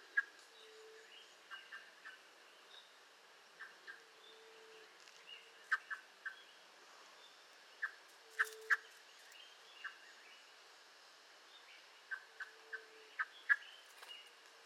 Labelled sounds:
Rufous-backed Thrush (Turdus rufopalliatus)